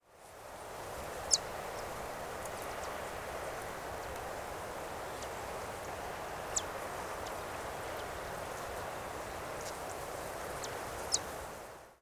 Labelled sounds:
Zitting Cisticola (Cisticola juncidis)
- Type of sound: call
- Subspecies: juncidis
- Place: Bages, Aude, Languedoc-Roussillon, France
- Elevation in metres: 10
- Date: 2015-11-08 17:30
- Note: 2-3 birds in high grasses at dusk